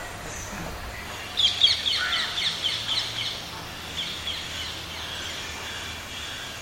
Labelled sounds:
Rose-ringed Parakeet (Psittacula krameri)
- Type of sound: alarm call
- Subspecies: manillensis
- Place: Yala National Park, Buttuwa, Southern Province., Sri Lanka
- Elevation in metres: 10
- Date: 2014-12-14 16:00